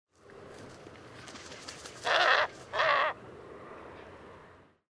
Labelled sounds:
Wattled Ibis (Bostrychia carunculata)
- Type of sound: call
- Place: Gefersa reservoir, Addis Ababa, Ethiopia
- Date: 2015-11-29 17:30